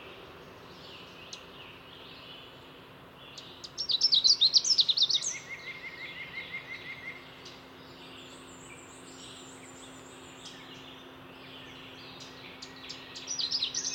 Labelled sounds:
Canada Warbler (Cardellina canadensis)
- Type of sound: song